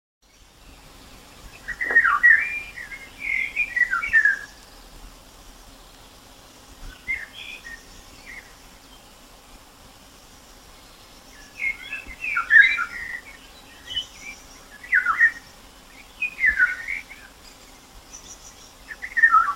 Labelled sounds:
Eurasian Golden Oriole (Oriolus oriolus)
- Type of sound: song
- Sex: male
- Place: Kozi moghili, Strelcha, Pazardzhik Province, Bulgaria
- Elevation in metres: 480
- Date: 2015-06-02 16:08